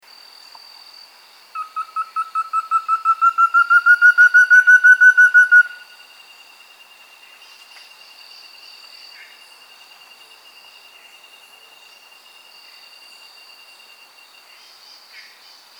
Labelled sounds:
Black-headed Antthrush (Formicarius nigricapillus)
- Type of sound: song
- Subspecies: nigricapillus
- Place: San Gerardo Biological Station, Guanacaste, Costa Rica
- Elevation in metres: 1200
- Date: 2019-02-08